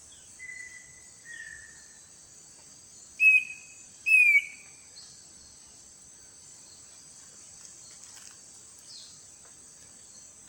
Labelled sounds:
Chestnut-backed Antbird (Poliocrania exsul)
- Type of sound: song